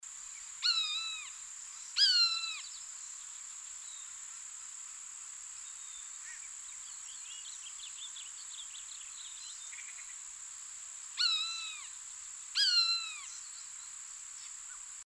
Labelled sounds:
Cooper's Hawk (Accipiter cooperii)
- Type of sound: begging call, call
- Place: Lake Patagonia, Santa Cruz County, Arizona, United States
- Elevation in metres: 1200
- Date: 2016-08-20 07:30
- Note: Juvenil calling. Editing: High-pass filter, cutoff frequency 1kHz, some amplification. Equipment: Olympus WS-822 digital recorder with Audio-technica ATR 6550 shotgun